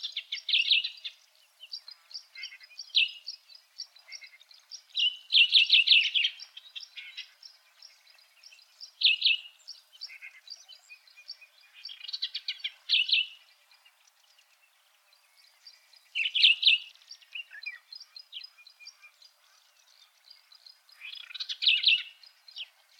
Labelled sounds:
Yellow-throated Bush Sparrow (Gymnoris superciliaris)
- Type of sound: call